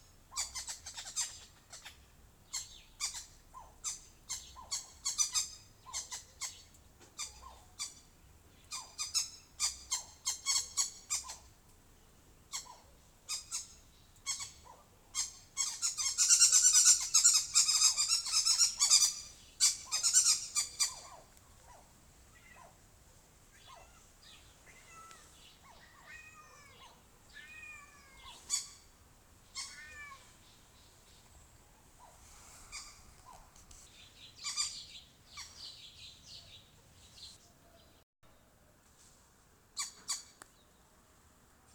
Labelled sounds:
Green Wood Hoopoe (Phoeniculus purpureus)